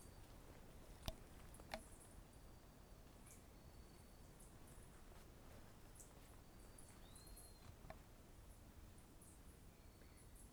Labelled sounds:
Patagonian Tyrant (Colorhamphus parvirostris)